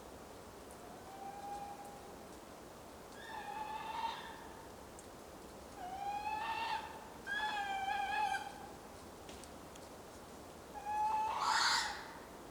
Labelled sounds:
Tawny Owl (Strix aluco)